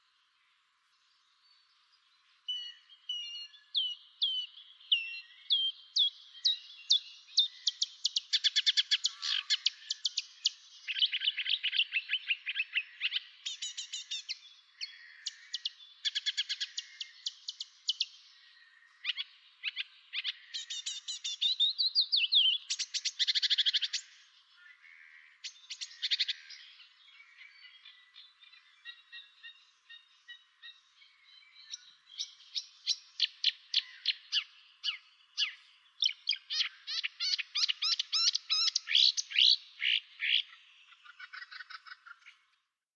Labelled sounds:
Marsh Warbler (Acrocephalus palustris)